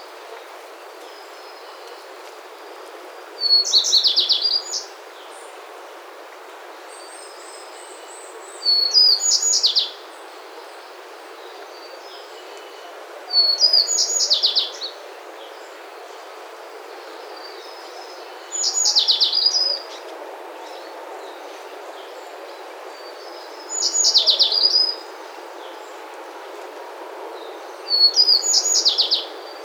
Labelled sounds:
Tristram's Bunting (Emberiza tristrami)
- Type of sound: song